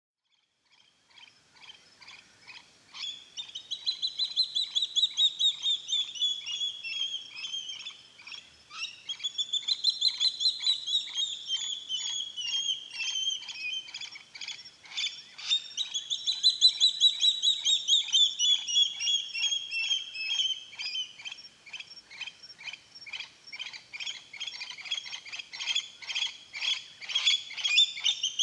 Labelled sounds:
Water Thick-knee (Burhinus vermiculatus)
- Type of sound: call, song
- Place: Manyeleti Game Reserve, South Africa
- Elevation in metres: 360
- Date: 2023-08-29 22:00